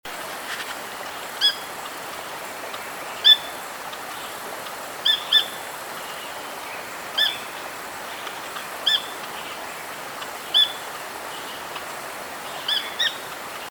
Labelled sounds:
Mouse-colored Tapaculo (Scytalopus speluncae)
- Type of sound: call
- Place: Itamonte, Itamonte, Minas Gerais, Brazil
- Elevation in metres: 1600
- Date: 2014-11-20 10:56